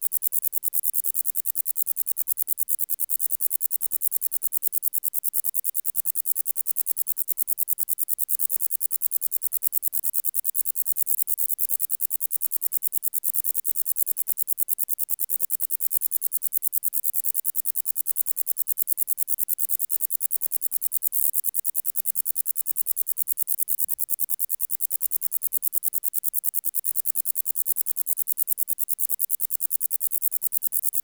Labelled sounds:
Croatian Meadow Bush-cricket (Bicolorana kraussi)
- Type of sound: calling song